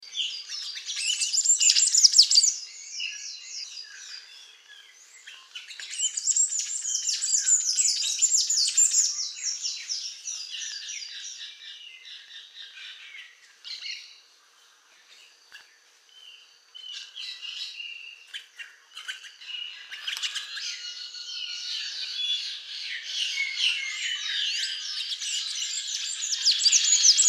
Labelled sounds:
Palm Tanager (Thraupis palmarum)
- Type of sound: call, song
- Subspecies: melanoptera
- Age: adult
- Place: Barba Azul Nature Reserve, Beni, Bolivia
- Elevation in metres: 150
- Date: 2021-11-18 07:08
- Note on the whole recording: cont. birds under the thatch roof of the lodge; intermittent song (e.g., at start, after 2:54) and calls (e.g, after 2:14, 2:26; shortened at 3:10, three birds under the roof of the lodge, with a big chase going on, at least two birds singing, four birds around; flight seep after, e.g., 3:46; some kitchen noise